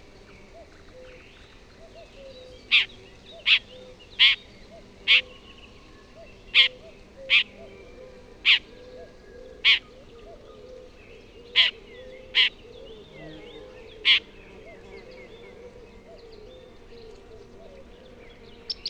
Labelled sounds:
Red-backed Shrike (Lanius collurio)
- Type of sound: song